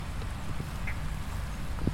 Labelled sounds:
Little Bittern (Ixobrychus minutus)
- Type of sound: flight call
- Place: Tarragonès (near Vilaseca), Tarragona, Cataluña, Spain
- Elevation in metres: 20
- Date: 2020-06-16 09:30